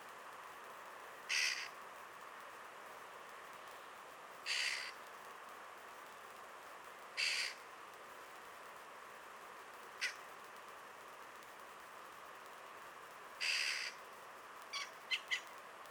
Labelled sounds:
Western Jackdaw (Coloeus monedula)
- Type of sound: call